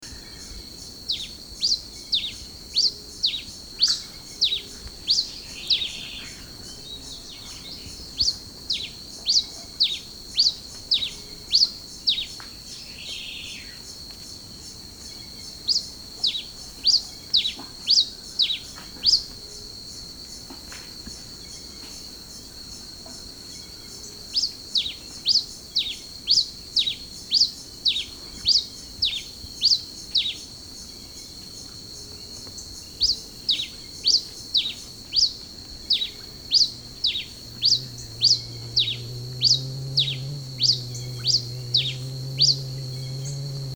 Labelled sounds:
Grey Pileated Finch (Coryphospingus pileatus)
- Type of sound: song
- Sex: male
- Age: adult
- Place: Lapa Grande State Park, Montes Claros, Minas Gerais, Brazil
- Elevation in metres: 850
- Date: 2022-02-26 07:00